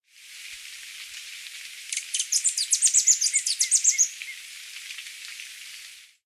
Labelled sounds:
Violet-throated Starfrontlet (Coeligena violifer)
- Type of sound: call
- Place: Carpish Tunnel, Huánuco, Peru
- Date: 2008-07-30 08:30
- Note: ID certainty 70%. (Archiv. tape 533 side A track 174 seq. A)